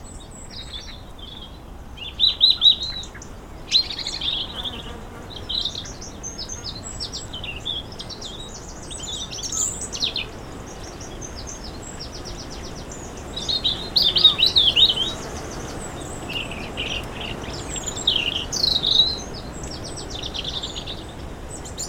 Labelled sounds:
European Robin (Erithacus rubecula)